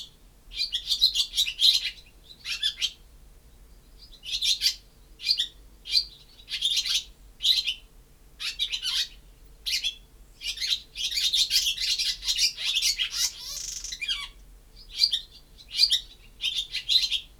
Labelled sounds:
Barn Swallow (Hirundo rustica)
- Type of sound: call